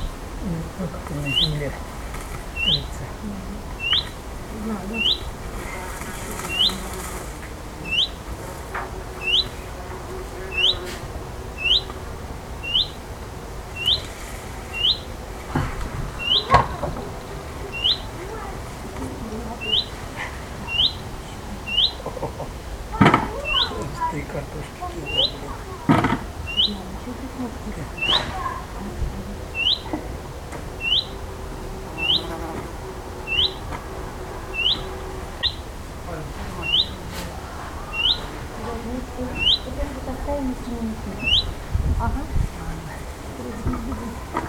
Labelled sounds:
Common Redstart (Phoenicurus phoenicurus)
- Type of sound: call